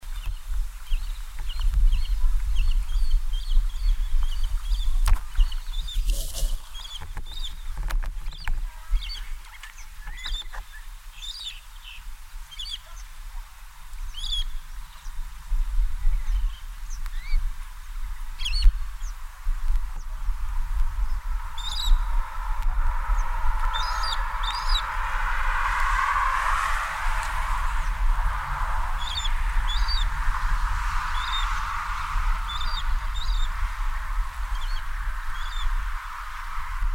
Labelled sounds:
Gull-billed Tern (Gelochelidon nilotica)
- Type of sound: flight call
- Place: Cape Nanhui, China
- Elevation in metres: 0
- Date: 2021-08-22 09:30